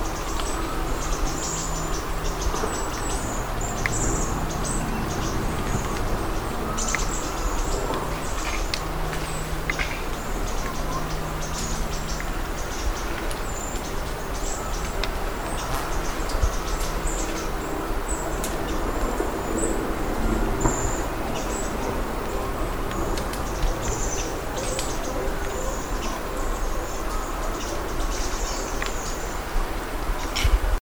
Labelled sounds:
Audubon's Warbler (Setophaga auduboni)
- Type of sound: call